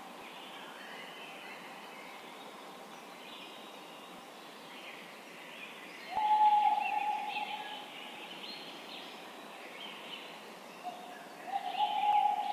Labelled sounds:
Tawny Owl (Strix aluco)
- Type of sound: song